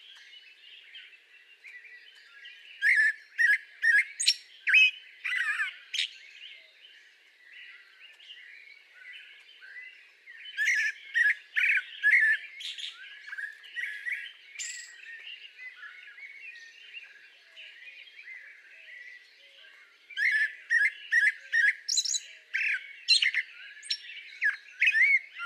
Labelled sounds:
Rufous-backed Thrush (Turdus rufopalliatus)